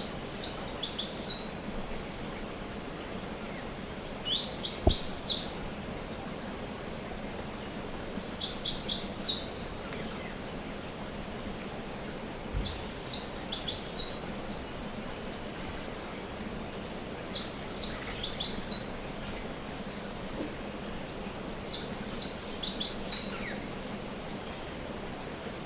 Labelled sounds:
Dusky-headed Brushfinch (Atlapetes fuscoolivaceus)
- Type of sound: song